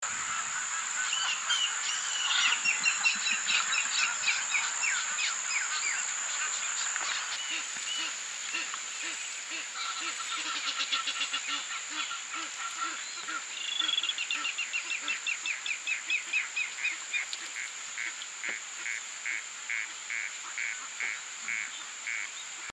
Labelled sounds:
African Rail (Rallus caerulescens)
- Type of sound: song
- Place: Lake Manyara National Park, road loop to lake, Babati, Arusha, Tanzania
- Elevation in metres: 950
- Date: 2017-11-01 07:17